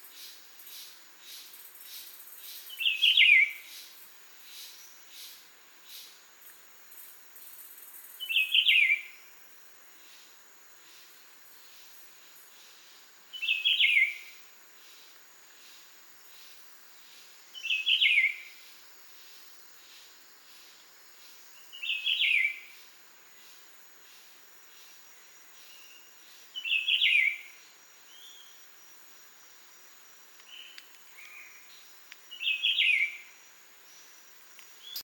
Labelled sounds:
Rufous-browed Peppershrike (Cyclarhis gujanensis)
- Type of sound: song